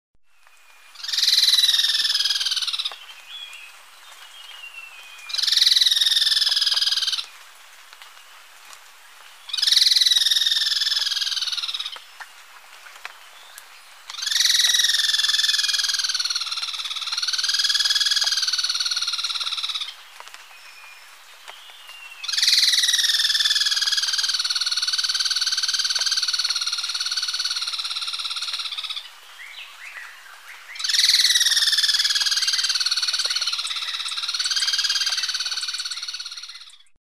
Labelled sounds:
Striped Treehunter (Thripadectes holostictus)
- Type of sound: song, agitated song
- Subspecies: striatidorsus
- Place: Pichincha: Tandayapa ridge 3 km SSW Tandayapa, Ecuador
- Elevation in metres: 2300